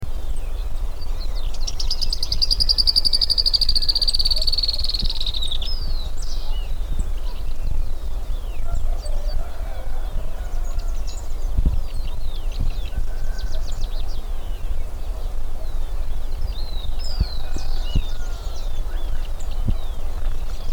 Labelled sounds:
Pale-tailed Canastero (Asthenes huancavelicae)
- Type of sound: song
- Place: Pueblo Libre, Yungay, Ancash, Peru
- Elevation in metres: 2000
- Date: 2005-03-01 6:15
- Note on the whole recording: After playback of its own call. This taxon has been known for a long time but still undescribed. Called Pale-tailed Canastero